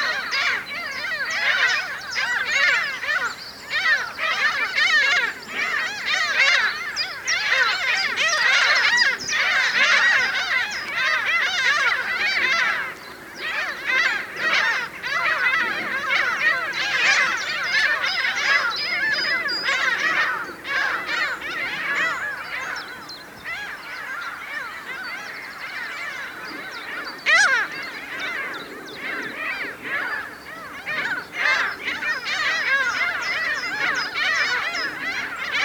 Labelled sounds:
Mediterranean Gull (Ichthyaetus melanocephalus)
- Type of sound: flight call